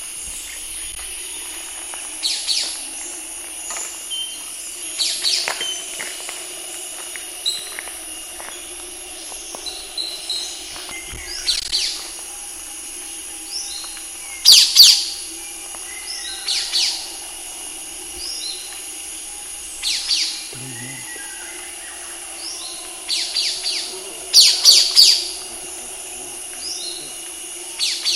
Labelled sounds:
Blue-rumped Parrot (Psittinus cyanurus)
- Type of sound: call, flight call
- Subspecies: cyanurus
- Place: Taman Negara, Sungai Relau, Merapoh, Pahang, Malaysia
- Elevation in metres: 180
- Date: 2013-09-07 08:00